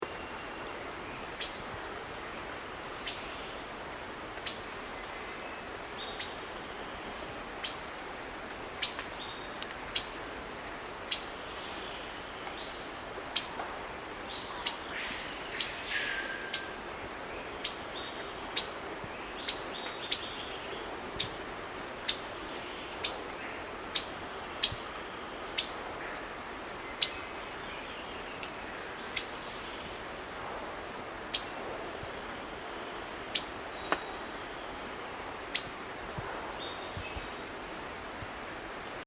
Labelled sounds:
Northern Waterthrush (Parkesia noveboracensis)
- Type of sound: call
- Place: Gran Sabana, Bolívar, Venezuela
- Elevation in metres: 810
- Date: 2010-12-05 08:37
- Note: In rather open forest near small river at ground level; evidence of presence in zone. No loud background sp